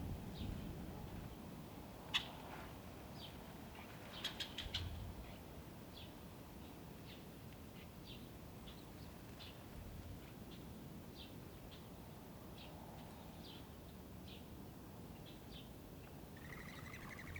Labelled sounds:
Red-winged Blackbird (Agelaius phoeniceus)
- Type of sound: call